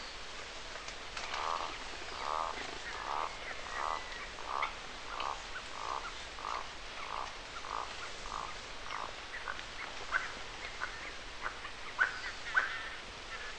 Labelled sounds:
Emerald Toucanet (Aulacorhynchus prasinus)
- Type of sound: song
- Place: Canyon del Sumidero, Chiapas, Mexico
- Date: 1998-11-25 07:00
- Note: ID certainty 100%. (Archiv. tape 71 side A track 23 seq. B)